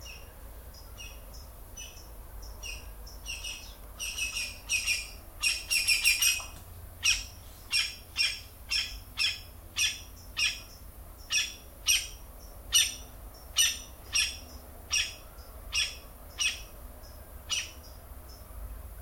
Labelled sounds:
Campo Flicker (Colaptes campestris)
- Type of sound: song
- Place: Botucatu, São Paulo, Brazil
- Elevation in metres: 850
- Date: 2019-04-14 11:00